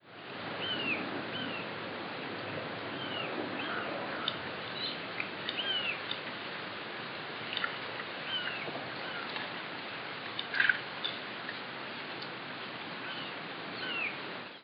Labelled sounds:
Common Buzzard (Buteo buteo)
- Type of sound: flight call
- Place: Santiago (near Tavira), Tavira, Faro, Portugal
- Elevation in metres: 10
- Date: 2019-09-19 10:34
- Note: Recorder: Zoom H1n. Windscreen: Zoom WSU-1 Editing: Audacity (High-pass filter 250Hz/6dB; Low-pass filter, sound normalized to -3dB)